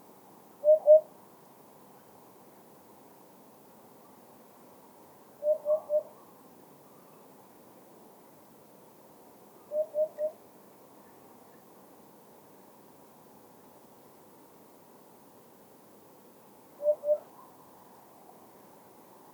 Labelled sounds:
Eurasian Hoopoe (Upupa epops)
- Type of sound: song